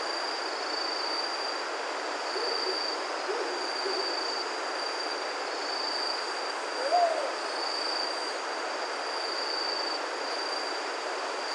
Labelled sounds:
African Wood Owl (Strix woodfordii)
- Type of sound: call